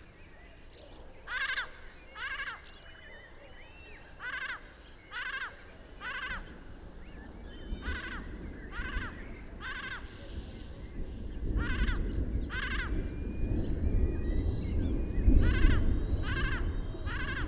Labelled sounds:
Yellow-headed Amazon (Amazona oratrix)
- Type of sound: call